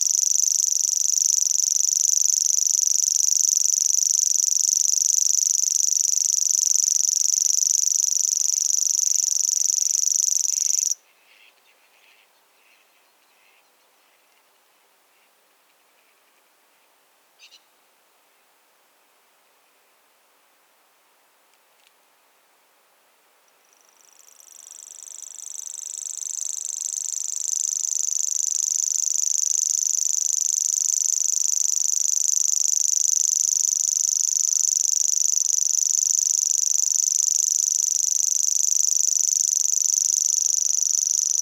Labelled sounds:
Common Grasshopper Warbler (Locustella naevia)
- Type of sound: song